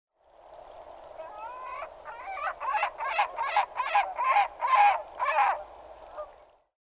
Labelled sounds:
Great Black-backed Gull (Larus marinus)
- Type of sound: call
- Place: Taylor's Refuge, Cinnaminson, NJ, United States
- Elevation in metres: 0
- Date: 2014-03-05 12:00